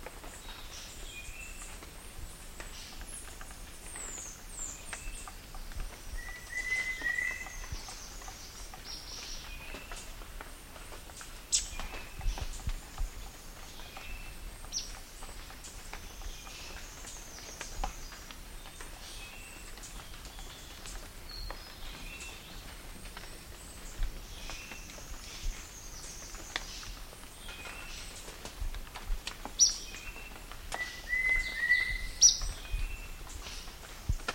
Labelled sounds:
Yellow-breasted Antpitta (Grallaria flavotincta)
- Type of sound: song